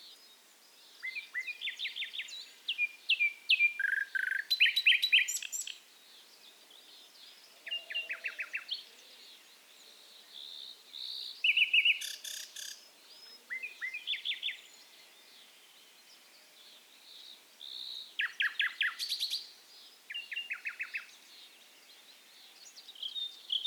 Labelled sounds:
Common Nightingale (Luscinia megarhynchos)
- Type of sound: song